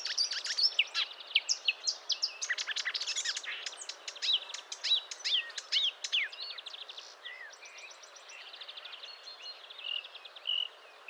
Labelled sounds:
Marsh Warbler (Acrocephalus palustris)
- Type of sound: song